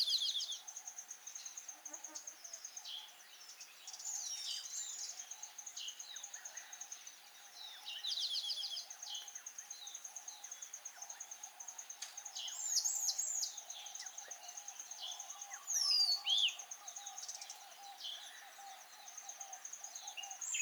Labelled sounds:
Northern Black Flycatcher (Melaenornis edolioides)
- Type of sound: song